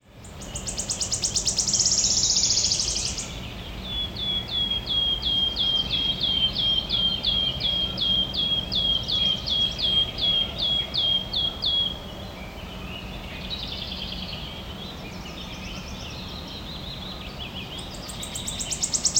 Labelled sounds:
Wood Warbler (Phylloscopus sibilatrix)
- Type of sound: song
- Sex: male
- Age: adult
- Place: Mingen, Sundsvall, Västernorrland County, Sweden
- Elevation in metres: 20
- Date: 2022-05-27 08:00